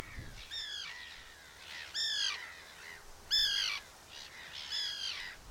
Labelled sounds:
Common Tern (Sterna hirundo)
- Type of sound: flight call
- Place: Arrondissement de la Rochelle (near Loix), Charente-Maritime, Nouvelle-Aquitaine, France
- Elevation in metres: 0
- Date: 2023-06-14 12:00